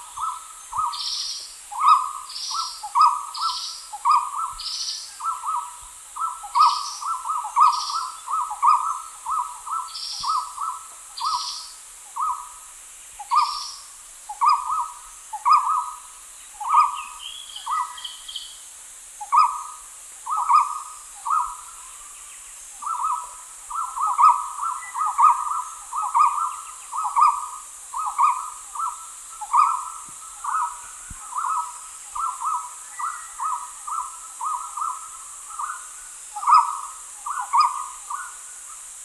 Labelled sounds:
Golden-throated Barbet (Psilopogon franklinii)